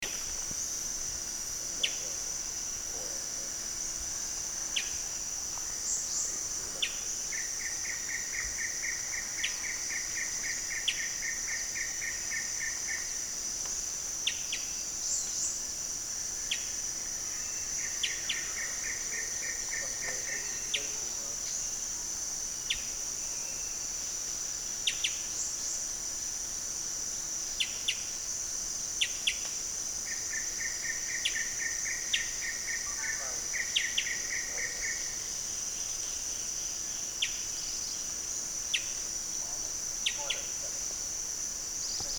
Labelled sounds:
Long-billed Spiderhunter (Arachnothera robusta)
- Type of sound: call
- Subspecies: robusta
- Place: Pahang; Deerland, Malaysia
- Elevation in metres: 35
- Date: 2009-11-14 10:00
- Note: high in the canopy. Same individual as XC96103